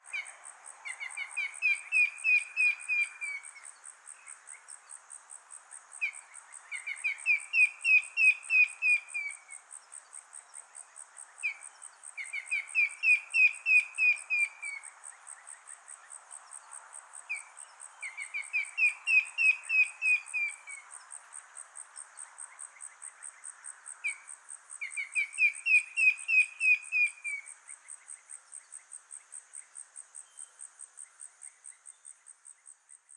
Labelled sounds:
Blue-breasted Kingfisher (Halcyon malimbica)
- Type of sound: song
- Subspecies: forbesi
- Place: Shai Hills Reserve (south), Greater Accra Region, Ghana
- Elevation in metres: 80
- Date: 2018-06-03 08:30